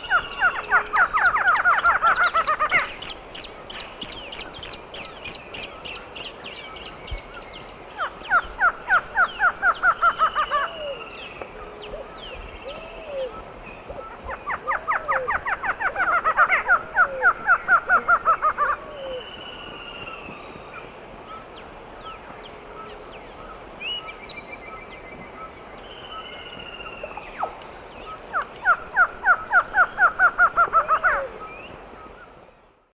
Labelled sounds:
Barred Antshrike (Thamnophilus doliatus)
- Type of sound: duet